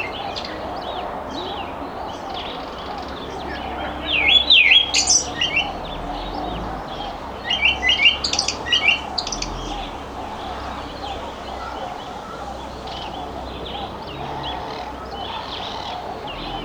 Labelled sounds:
Karoo Thrush (Turdus smithi)
- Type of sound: song